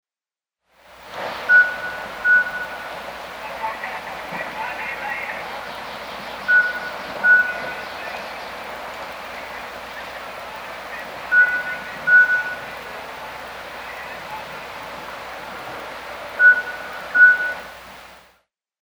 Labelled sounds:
Mountain Scops Owl (Otus spilocephalus)
- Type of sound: song
- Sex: male
- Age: adult
- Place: Nagarjun Forest Reserve (near Ichangunarayan), Bagmati, Central Region, Nepal
- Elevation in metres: 2000
- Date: 1990-03-18 16:30